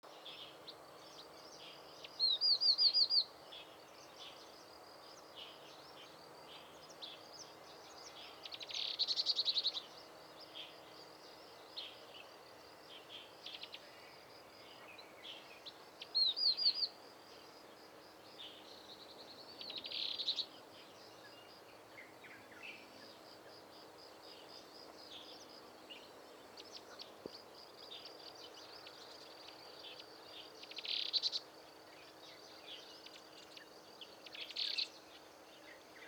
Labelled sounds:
Vinous-throated Parrotbill (Sinosuthora webbiana)
- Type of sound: call, song
- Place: Banqiao District (near Taipei), New Taipei City, Taiwan
- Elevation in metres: 0
- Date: 2019-04-06 09:02